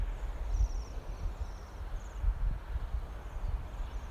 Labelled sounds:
Bohemian Waxwing (Bombycilla garrulus)
- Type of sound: call
- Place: Aarhus, Aarhus Municipality, Central Denmark Region, Denmark
- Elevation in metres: 40
- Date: 2020-02-06 09:30